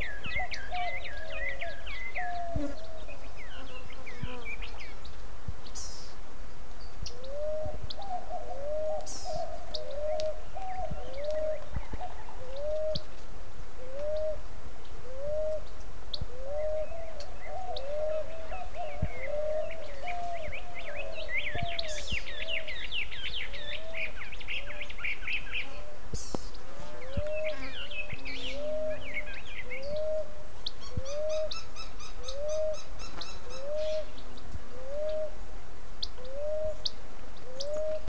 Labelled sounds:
Common Ground Dove (Columbina passerina)
- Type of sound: song